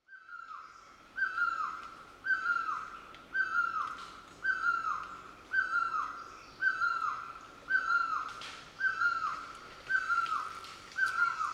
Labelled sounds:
Great Barbet (Psilopogon virens)
- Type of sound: song
- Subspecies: virens
- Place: Doi Inthanon National Park, Chiang Mai, Thailand
- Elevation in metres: 1600
- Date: 2014-12-09 09:30